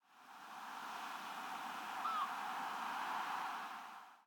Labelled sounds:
Eurasian Bittern (Botaurus stellaris)
- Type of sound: nocturnal flight call
- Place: Panazol, Haute-Vienne, Nouvelle-Aquitaine, France
- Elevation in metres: 300
- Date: 2021-10-09 22:05